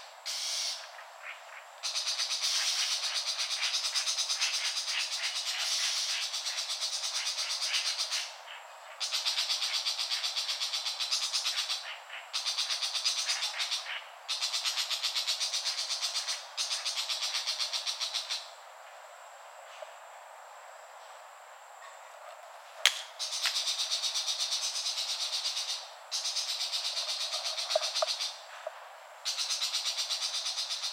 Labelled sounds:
Tiger Shrike (Lanius tigrinus)